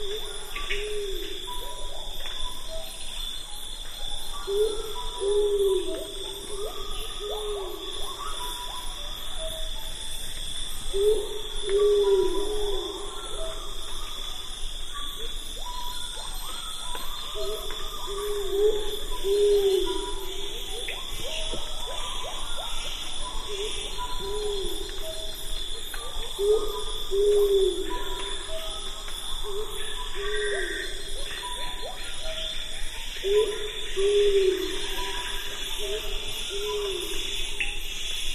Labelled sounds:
Bornean Ground Cuckoo (Carpococcyx radiceus)
- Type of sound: song